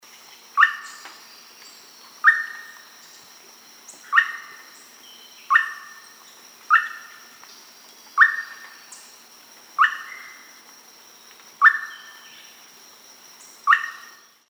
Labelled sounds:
Short-tailed Antthrush (Chamaeza campanisona)
- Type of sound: Call
- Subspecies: campanisona
- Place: Boa Nova, BA - wet forest, Brazil
- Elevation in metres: 825
- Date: 1999-05-12 07:58
- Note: Humid forest. Bird not seen but immediately afterwards Short-tailed Antthrush sang at the same spot. 95% certain of ID as Short-tailed, not Such's Antthrush. This is Call A in our DVD-ROM 'Birds of Brazil'